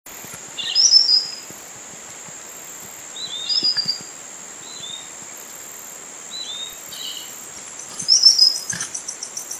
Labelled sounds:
Swallow-winged Puffbird (Chelidoptera tenebrosa)
- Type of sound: song
- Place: Cachoeira de Goiás, Goiás, Brazil
- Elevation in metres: 600
- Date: 2018-03-22 14:28